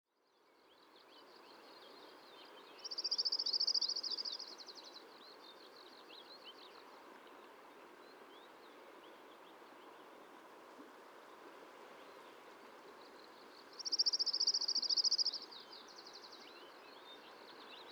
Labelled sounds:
Orange-crowned Warbler (Leiothlypis celata)
- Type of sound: song
- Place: Nome, Nome Census Area, Alaska, United States
- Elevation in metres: 0
- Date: 2017-06-08 12:14